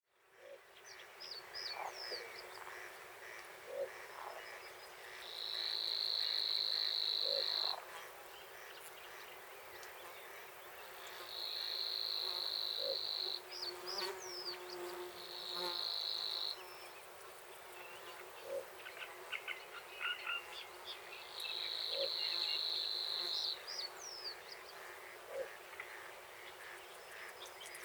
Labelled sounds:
Savi's Warbler (Locustella luscinioides)
- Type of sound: song
- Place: Janowo, Nidzica County, Warminsko-Mazurskie, Poland
- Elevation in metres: 140
- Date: 2012-06-30 22:00
- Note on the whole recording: Habitat: marsh, reed thickets